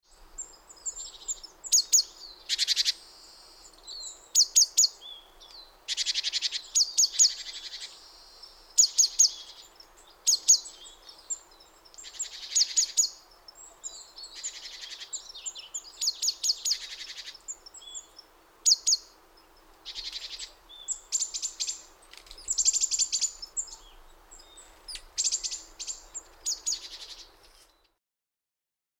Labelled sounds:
Great Tit (Parus major)
- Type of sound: call
- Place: Gmina Lipowiec Kościelny, mławski, mazowieckie, Poland
- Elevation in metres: 170
- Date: 2017-03-08 06:30